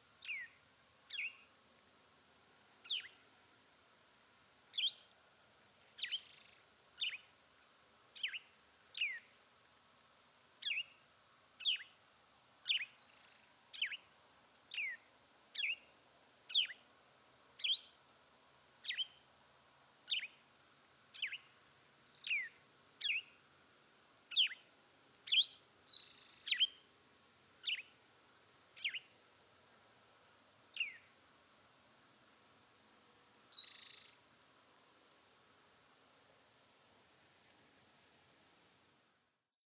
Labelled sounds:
Grey Vireo (Vireo vicinior)